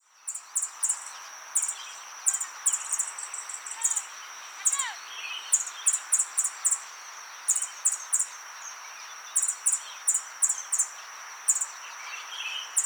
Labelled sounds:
Red Fody (Foudia madagascariensis)
- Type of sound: song
- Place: Etang du Gol, Saint-Louis, Reunion Island, France
- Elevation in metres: 10
- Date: 2017-09-22 17:45